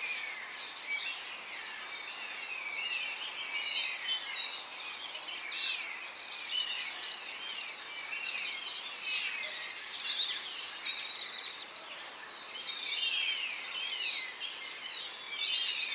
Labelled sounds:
Spotless Starling (Sturnus unicolor)
- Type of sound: song